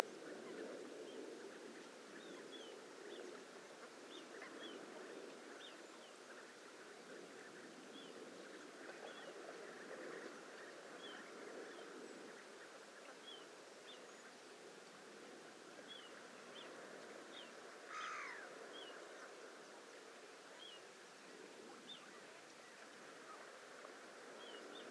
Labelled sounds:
Little Ringed Plover (Charadrius dubius)
- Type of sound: call
- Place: Carne, Wexford, County Wexford, Ireland
- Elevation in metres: 0
- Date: 2022-07-27 07:00